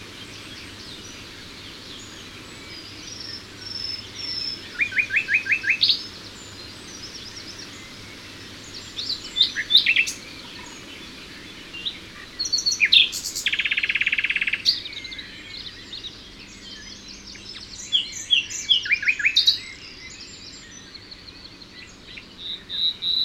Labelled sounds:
Common Nightingale (Luscinia megarhynchos)
- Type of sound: song